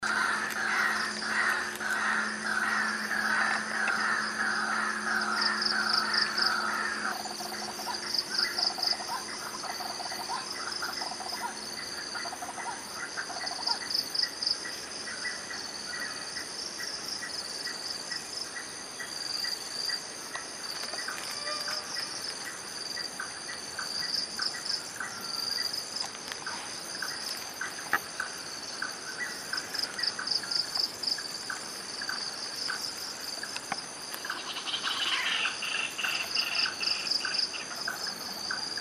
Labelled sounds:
White-breasted Waterhen (Amaurornis phoenicurus)
- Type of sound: call
- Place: KSNP; Kuala Selangor, Selangor, Malaysia
- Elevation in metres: 10
- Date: 2016-01-04 18:30